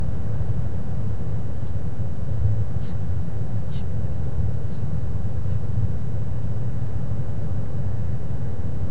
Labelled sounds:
Common Snipe (Gallinago gallinago)
- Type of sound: nocturnal flight call
- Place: Tory Island, County Donegal, County Donegal, Ireland
- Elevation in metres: 10
- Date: 2021-10-20 02:00